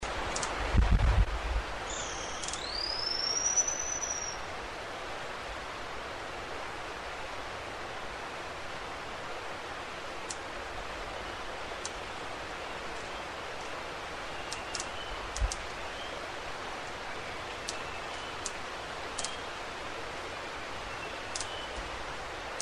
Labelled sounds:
Rufous-headed Pygmy Tyrant (Pseudotriccus ruficeps)
- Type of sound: call, song
- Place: Reserva Tapichalaca, Valladolid, Zamora-Chinchipe, Ecuador
- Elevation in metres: 2400
- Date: 2005-12-21 11:10